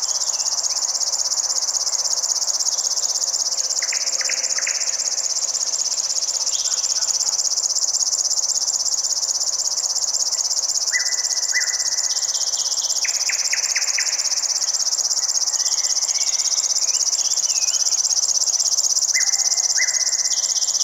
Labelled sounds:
River Warbler (Locustella fluviatilis)
- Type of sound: song